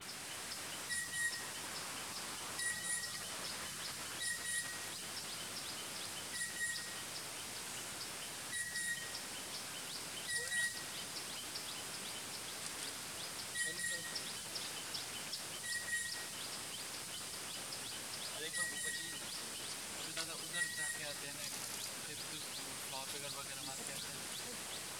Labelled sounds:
Chestnut-winged Cuckoo (Clamator coromandus)
- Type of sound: song
- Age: adult
- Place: Sepoy Dhura Tea Garden, Darjeeling, West Bengal, India
- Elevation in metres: 500
- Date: 2022-06-06 08:38
- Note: Indo-Malayan subtropical montane forest, with a mix of tea gardens. tea gardens is essential for humans and also possess a variety of avian life. The bird was singing on its regular perch (as per the guide) beside the main road